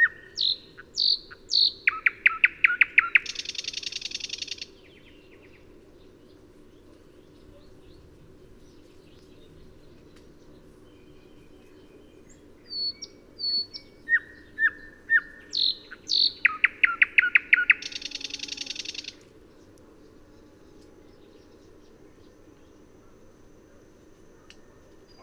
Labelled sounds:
Thrush Nightingale (Luscinia luscinia)
- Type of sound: song